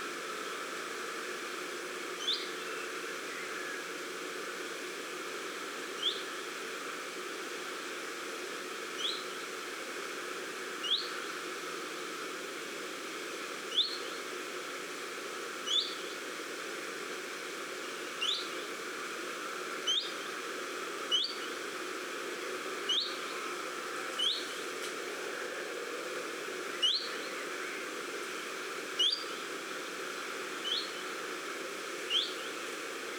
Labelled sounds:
Common Chiffchaff (Phylloscopus collybita)
- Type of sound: call